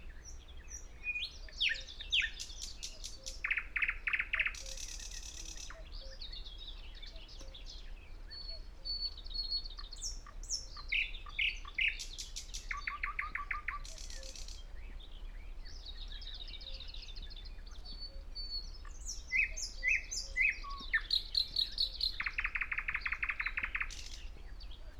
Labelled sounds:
Thrush Nightingale (Luscinia luscinia)
- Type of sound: song